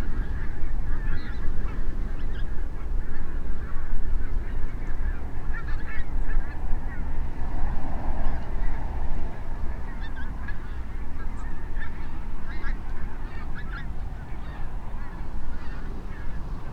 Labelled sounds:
Pink-footed Goose (Anser brachyrhynchus)